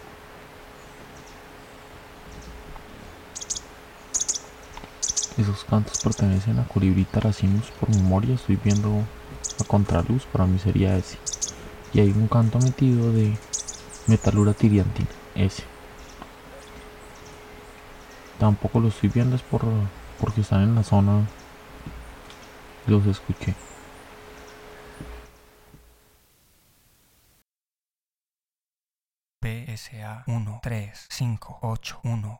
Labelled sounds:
Lesser Violetear (Colibri cyanotus)
- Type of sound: song